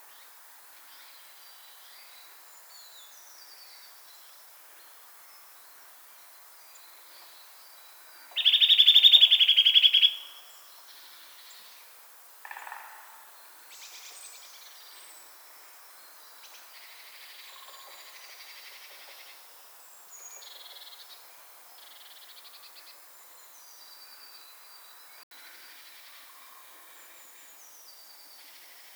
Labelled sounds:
Eurasian Nuthatch (Sitta europaea)
- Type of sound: song